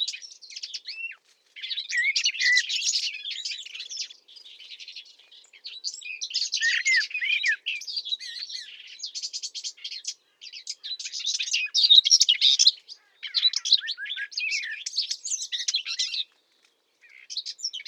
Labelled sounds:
Common Whitethroat (Curruca communis)